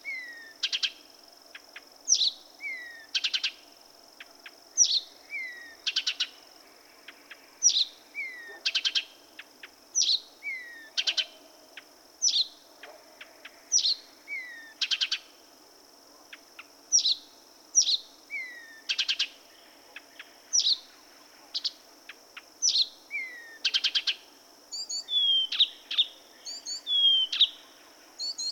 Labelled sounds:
Blyth's Reed Warbler (Acrocephalus dumetorum)